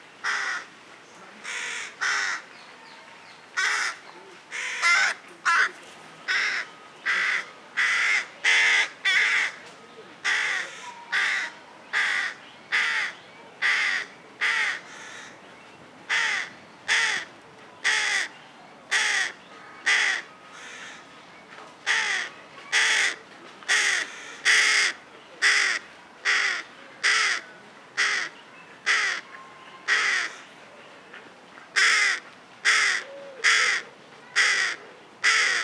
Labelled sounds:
Carrion Crow (Corvus corone)
- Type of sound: begging call
- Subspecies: corone
- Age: juvenile
- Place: Botanical school, Jardin des Plantes, Paris, Île-de-France, France
- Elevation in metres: 40
- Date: 2019-06-23 10:30
- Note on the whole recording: 7-8 week-old fledgeling siblings (higher-pitched Dima and lower-pitched Yura) following their parents (Rei and Shun) around, begging for food in the public park where they nest, first whilst perched on a branch, then on the ground. Background noises: passers-by Distance: <5m Equipment: Tascam DR-100mkIII + Sennheiser ME-66/K6 + Rycote Super Softie Edits: -6dB high-pass filter at 400Hz